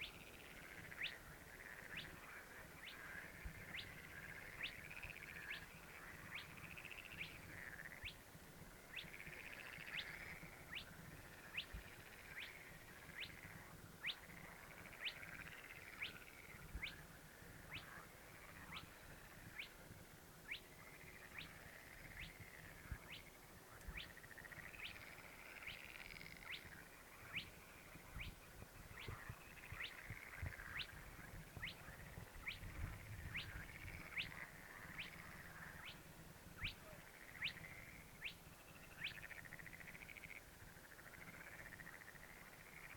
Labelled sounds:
Spotted Crake (Porzana porzana)
- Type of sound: song